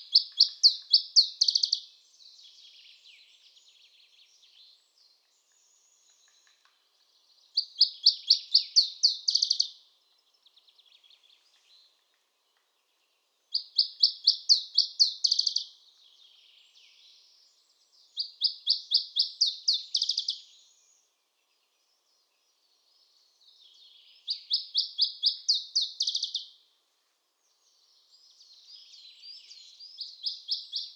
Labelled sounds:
Iberian Chiffchaff (Phylloscopus ibericus)
- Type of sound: song